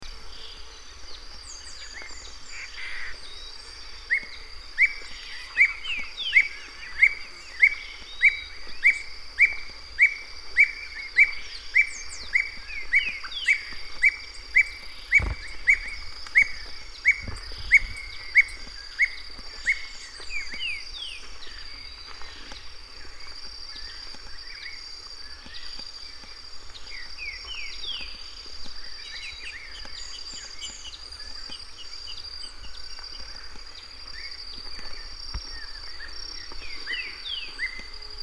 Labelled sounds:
Squirrel Cuckoo (Piaya cayana)
- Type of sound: call
- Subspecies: macroura
- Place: Forestal Belga (Cruce Caballero), San Pedro, Misiones, Argentina
- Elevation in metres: 420
- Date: 2019-10-13 10:00
- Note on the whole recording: BLL520-22 "AVES ARGENTINAS/AOP Inventario Fauna"